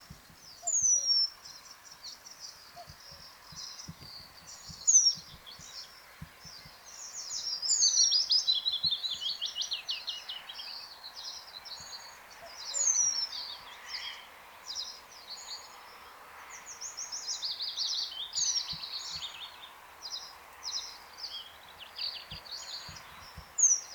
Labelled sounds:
Eurasian Penduline Tit (Remiz pendulinus)
- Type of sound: song
- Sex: male
- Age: adult
- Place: Tarm, Ringkøbing-Skjern Municipality, Central Denmark Region, Denmark
- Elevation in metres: 0
- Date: 2021-06-06 12:26